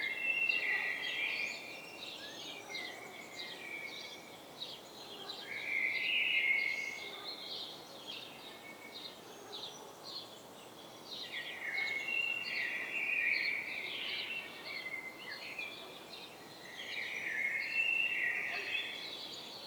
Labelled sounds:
Common Blackbird (Turdus merula)
- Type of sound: song